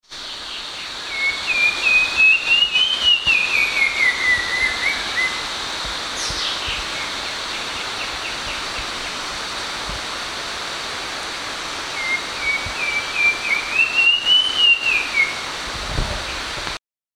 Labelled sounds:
Rufous-crowned Babbler (Malacopteron magnum)
- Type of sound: song
- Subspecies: saba
- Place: Study Centre, Maliau Basin, Sabah, Borneo, Malaysia
- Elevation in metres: 240
- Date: 2013-11-03 02:30